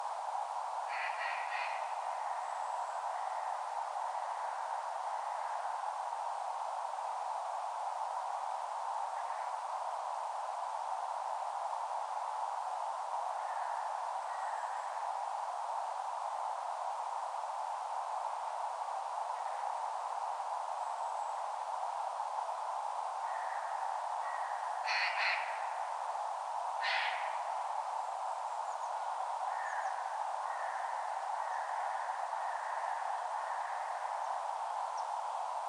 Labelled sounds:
Eurasian Jay (Garrulus glandarius)
- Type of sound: call
- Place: Augsburg, Haunstetten-Ost, Siebentischwald, Germany
- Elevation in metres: 500
- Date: 2015-12-31 09:00